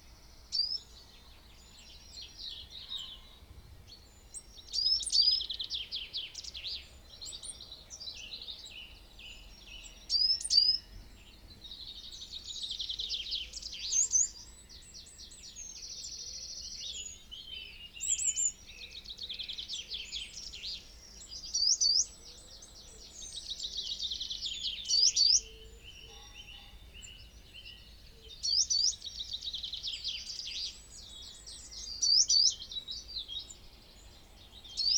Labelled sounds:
Coal Tit (Periparus ater)
- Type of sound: call